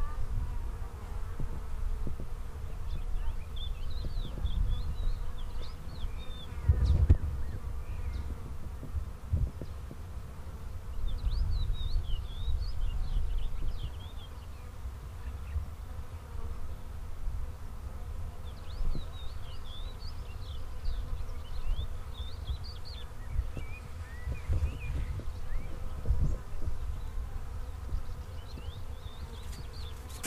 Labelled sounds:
Crested Lark (Galerida cristata)
- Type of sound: song